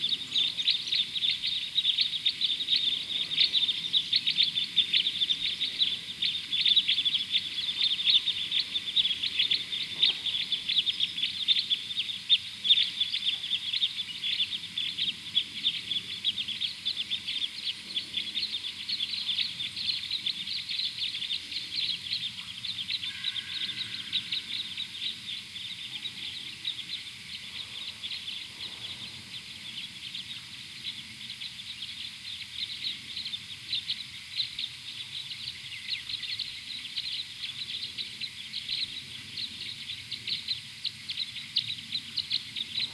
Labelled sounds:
Red Crossbill (Loxia curvirostra)
- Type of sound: flight call